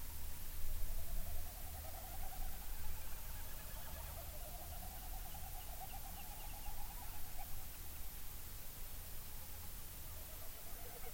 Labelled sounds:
Wilson's Snipe (Gallinago delicata)